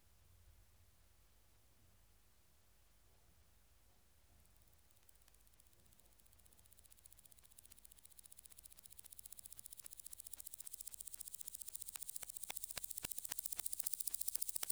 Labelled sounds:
Woodland Grasshopper (Omocestus rufipes)
- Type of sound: calling song
- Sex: male
- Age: adult
- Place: Eijs, Railway verge Eijs, Netherlands
- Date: 1993-07-29
- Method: studio recording
- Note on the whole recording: 1m, roep, 27°C, setting:2,5